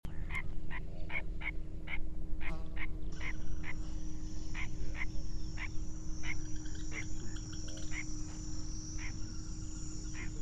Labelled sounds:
Sand-colored Nighthawk (Chordeiles rupestris)
- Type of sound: flight call
- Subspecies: rupestris
- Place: Inírida, Guainía, Colombia
- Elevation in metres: 90
- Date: 2017-02-17 16:30
- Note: Calls in flight from one of two individuals, belonging to a small colony (< 10 pairs) nesting on the largely sand island on the south bank of the Guaviare river